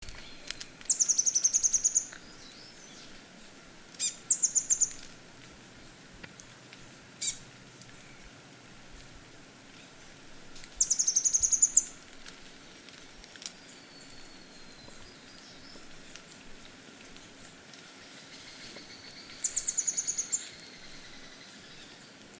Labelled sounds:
Guira Tanager (Hemithraupis guira)
- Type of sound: call, song
- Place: Monte Alegre, Telêmaco Borba, Paraná, Brazil
- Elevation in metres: 850
- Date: 2013-07-16 07:00
- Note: FCF0897 - Fonoteca Casa da Floresta